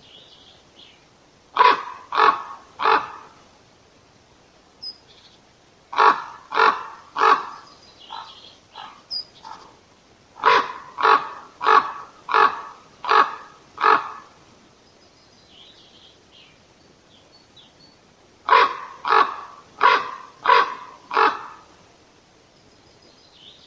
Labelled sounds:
Northern Raven (Corvus corax)
- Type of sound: call